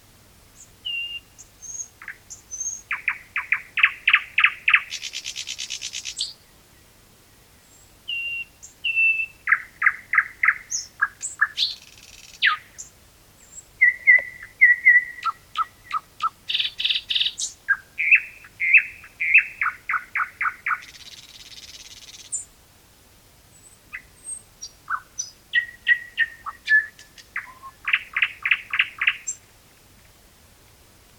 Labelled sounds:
Thrush Nightingale (Luscinia luscinia)
- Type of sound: song